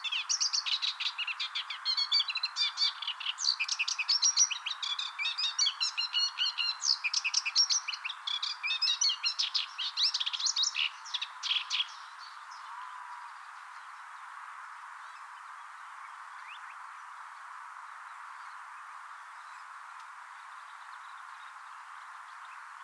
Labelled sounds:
Moustached Warbler (Acrocephalus melanopogon)
- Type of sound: song